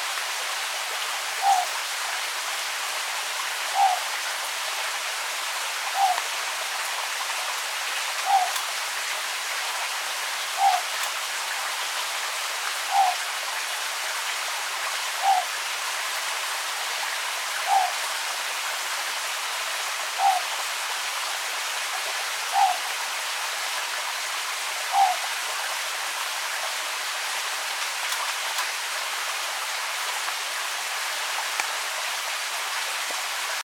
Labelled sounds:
Long-whiskered Owlet (Xenoglaux loweryi)
- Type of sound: song